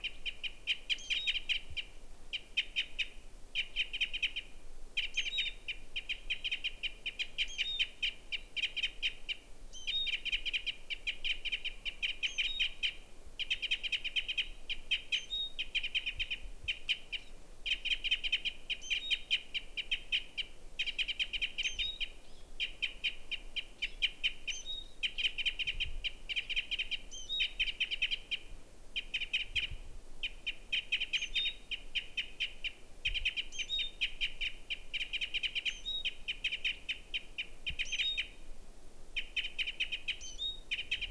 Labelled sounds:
Red Crossbill (Loxia curvirostra)
- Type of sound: alarm call